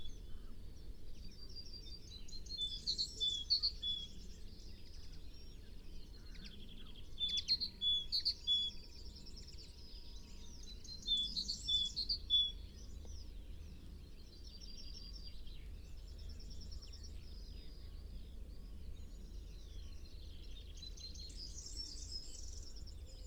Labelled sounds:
Great Tit (Parus major)
- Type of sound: song
- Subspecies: newtoni
- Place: Ryedale District (near Helperthorpe), North Yorkshire, England, United Kingdom
- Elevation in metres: 80
- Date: 2023-05-01 07:57